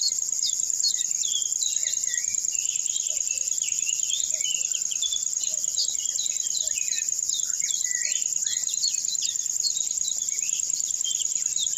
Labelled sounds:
River Warbler (Locustella fluviatilis)
- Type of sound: song